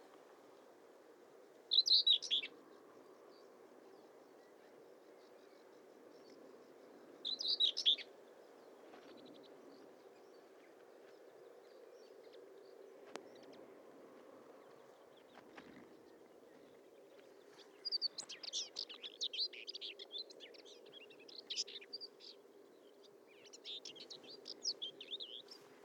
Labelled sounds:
Common Whitethroat (Curruca communis)